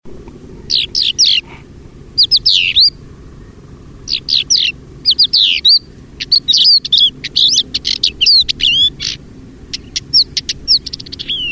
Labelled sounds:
Sykes's Lark (Galerida deva)
- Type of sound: song
- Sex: male
- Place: saldi pond amreli gujarat india, India
- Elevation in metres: 110
- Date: 2013-11-22 09:00